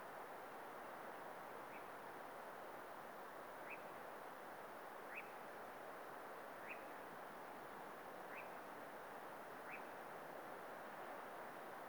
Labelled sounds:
European Nightjar (Caprimulgus europaeus)
- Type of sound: nocturnal flight call
- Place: Merville-Franceville-Plage, Calvados, Normandie, France
- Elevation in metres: 10
- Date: 2020-04-23 02:27